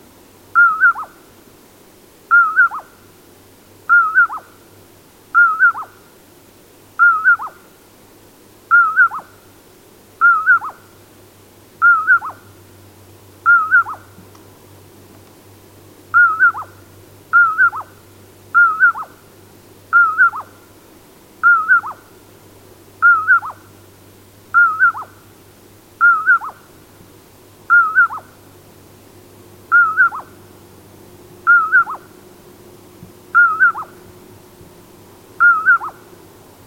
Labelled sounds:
Common Poorwill (Phalaenoptilus nuttallii)
- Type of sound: call